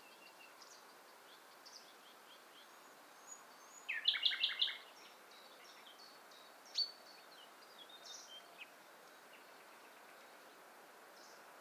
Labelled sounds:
Common Nightingale (Luscinia megarhynchos)
- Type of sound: song